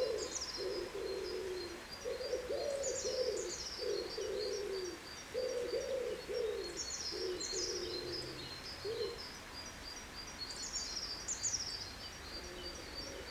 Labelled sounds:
Common Wood Pigeon (Columba palumbus)
- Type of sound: song